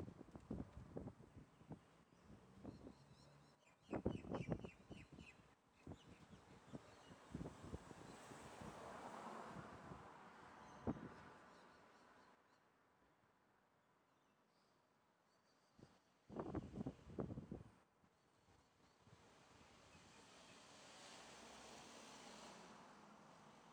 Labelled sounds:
Common Myna (Acridotheres tristis)
- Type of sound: song